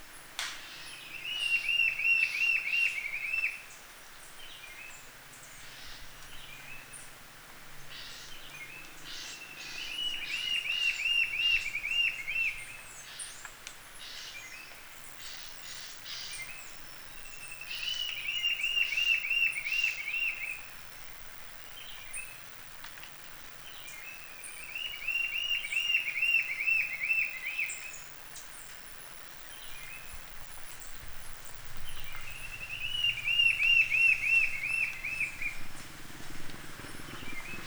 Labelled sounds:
Brown-billed Scythebill (Campylorhamphus pusillus)
- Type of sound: song